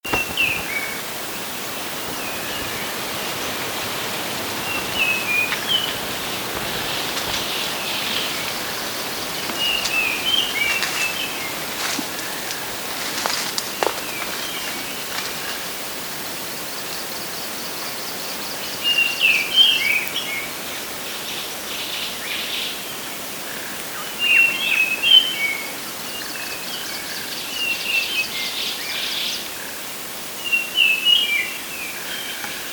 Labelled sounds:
Olive-flanked Ground Robin (Cossypha anomala)
- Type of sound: song
- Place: Chervemba-area_unspecified_meters, Ndundulu Forest, Udzungwa Mts, Tanzania
- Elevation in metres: 2130
- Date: 1991-09-06 06:31
- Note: Not a clear-cut and typical song - at one point I thought it was a thrush imitating the species but later I now feel it is the Olive-flanked it self. Two individuals answering each other